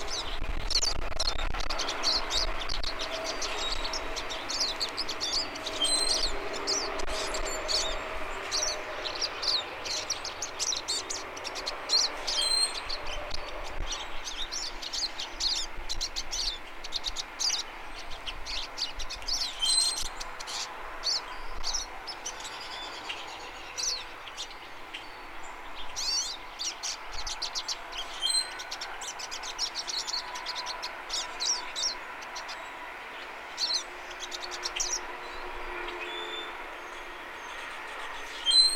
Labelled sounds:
Pine Siskin (Spinus pinus)
- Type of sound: song